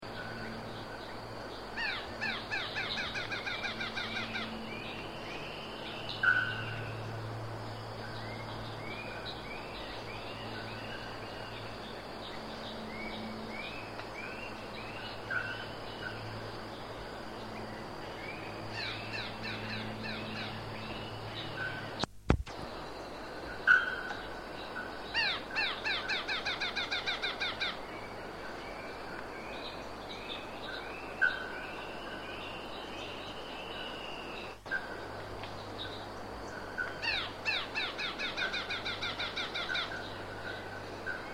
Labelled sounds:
Grey-hooded Flycatcher (Mionectes rufiventris)
- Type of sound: song
- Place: between Ubatuba and Pariti, Brazil
- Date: 2006-09-22
- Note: first song natural, after that response to playback of its own song